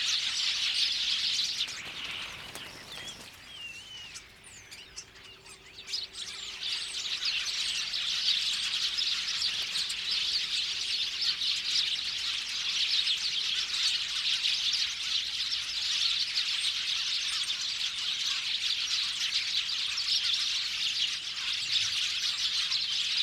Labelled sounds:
Eurasian Tree Sparrow (Passer montanus)